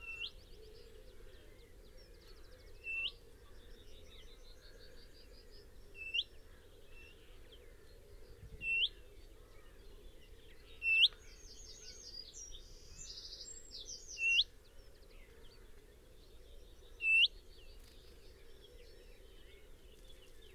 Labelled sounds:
Willow Warbler (Phylloscopus trochilus)
- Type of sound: call
- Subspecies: trochilus
- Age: adult
- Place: Ryedale District, (near West Lutton), North Yorkshire, England, United Kingdom
- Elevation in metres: 90
- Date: 2019-06-15 06:52